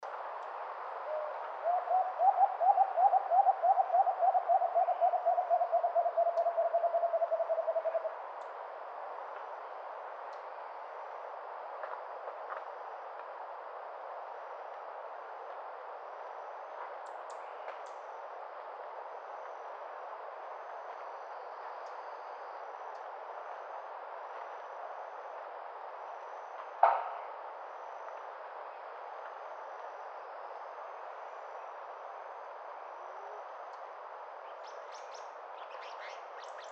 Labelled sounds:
White-eared Brown Dove (Phapitreron leucotis)
- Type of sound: song
- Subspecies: nigrorum
- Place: Nug-As Forest, Alcoy, Cebu, Central Visayas, Philippines
- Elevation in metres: 750
- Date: 2020-03-03 12:06